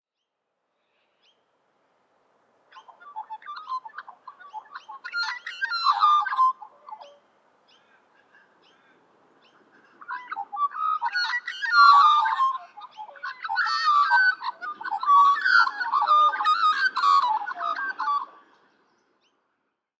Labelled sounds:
Australian Magpie (Gymnorhina tibicen)
- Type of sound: duet, song
- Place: Littlehampton, District Council of Mount Barker, South Australia, Australia
- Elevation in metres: 360
- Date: 2021-04-06 06:15
- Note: 4 birds calling on lamp post. High Pass FIlter 300Hz 12dB, Normalise -3.0dB, Noise Reduction 250Hz 12dB